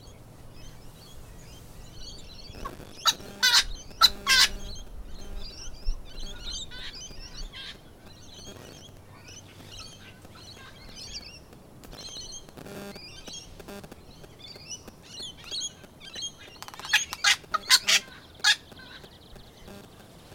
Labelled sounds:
Little Wattlebird (Anthochaera chrysoptera)
- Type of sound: call